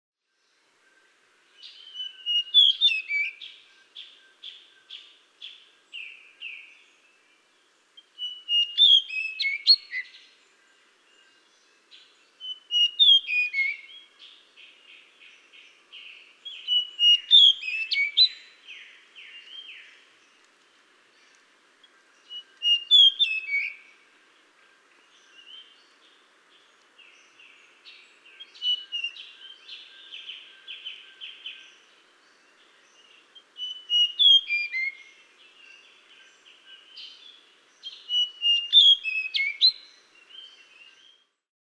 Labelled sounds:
Olive-flanked Ground Robin (Cossypha anomala)
- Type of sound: song
- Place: Chowo forest, Nyika NP, Zambia
- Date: 2017-12-09 05:15